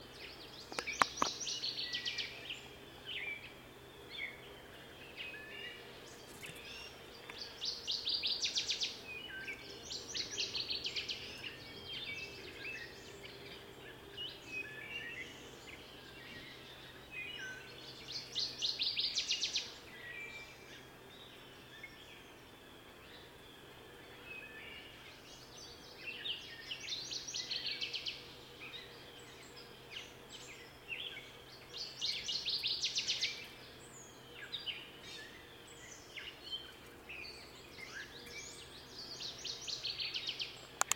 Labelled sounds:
Northern Waterthrush (Parkesia noveboracensis)
- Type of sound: song
- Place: Carlisle Swamp, Estabrook Woods, Middlesex County, Massachusetts, United States
- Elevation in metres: 60
- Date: 2014-06-14 10:30